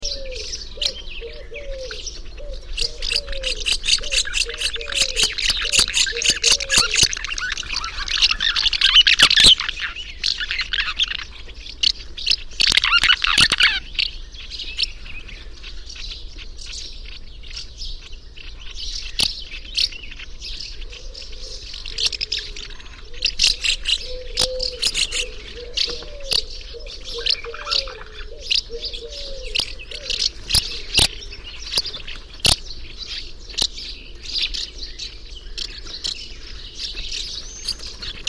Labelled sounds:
Common House Martin (Delichon urbicum)
- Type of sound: song
- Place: Auroux, Lozère, Occitanie, France
- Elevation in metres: 1100
- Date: 2018-07-16 06:30